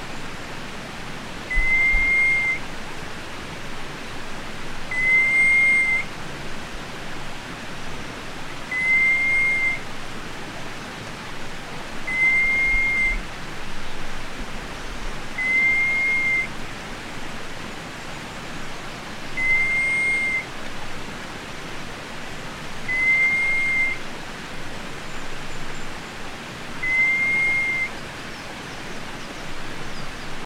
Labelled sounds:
Bicolored Antpitta (Grallaria rufocinerea)
- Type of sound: song